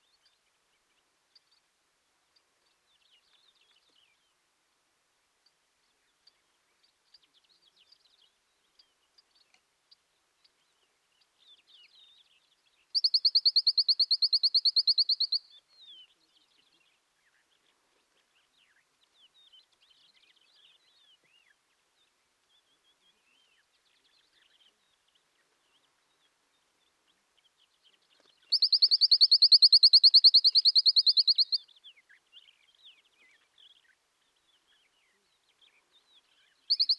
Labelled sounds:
Pleske's Ground Jay (Podoces pleskei)
- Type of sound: call, song, wingbeats
- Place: Khar Turan National Park (near Biyārjomand), Shahrud, Semnan, Iran
- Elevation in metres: 1100
- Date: 2017-04-19 07:23